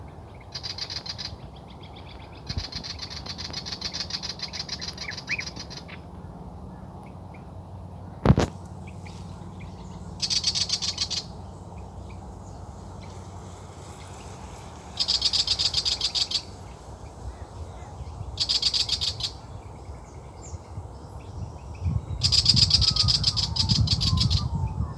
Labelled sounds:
Willie Wagtail (Rhipidura leucophrys)
- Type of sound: call, song
- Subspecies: leucophrys
- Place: Nudgee Beach, Brisbane City, Queensland, Australia
- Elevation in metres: 0
- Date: 2020-12-01 08:23